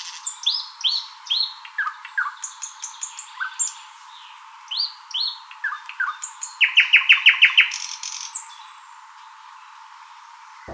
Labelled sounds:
Thrush Nightingale (Luscinia luscinia)
- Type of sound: song